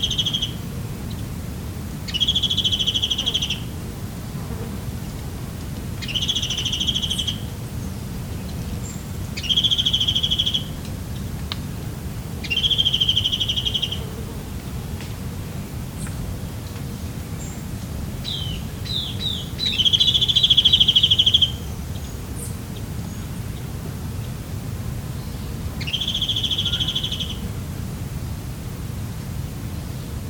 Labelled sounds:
Trilling Gnatwren (Ramphocaenus melanurus)
- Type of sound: song